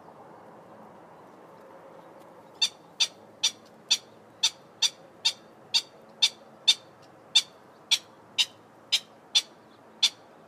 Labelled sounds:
Ridgway's Rail (Rallus obsoletus)
- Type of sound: call